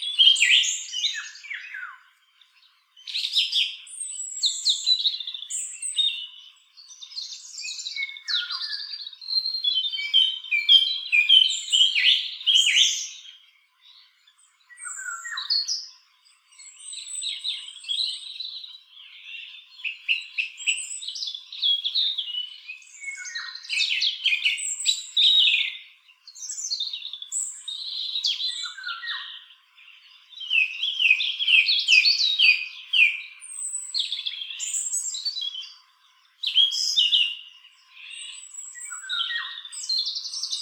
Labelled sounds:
Song Thrush (Turdus philomelos)
- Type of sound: song